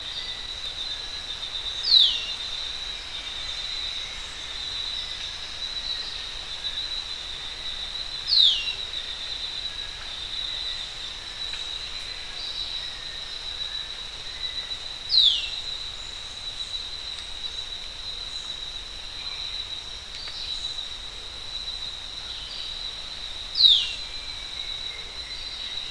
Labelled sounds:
Coopmans's Tyrannulet (Zimmerius minimus)
- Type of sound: call
- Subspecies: cumanensis
- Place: Cerro Humo, Sucre, Venezuela
- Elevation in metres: 600
- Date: 2003-07-30 07:30
- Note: ID certainty 100%. (Archiv. tape 173 side B track 43 seq. A)